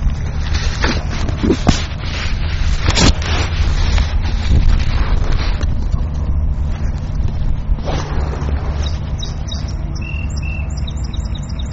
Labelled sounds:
Song Sparrow (Melospiza melodia)
- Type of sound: song